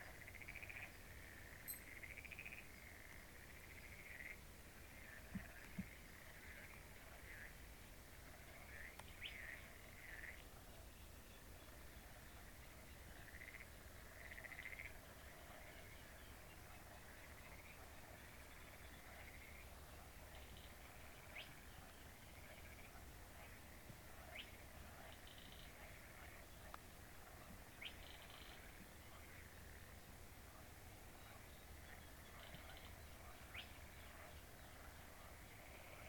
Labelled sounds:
Spotted Crake (Porzana porzana)
- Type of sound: song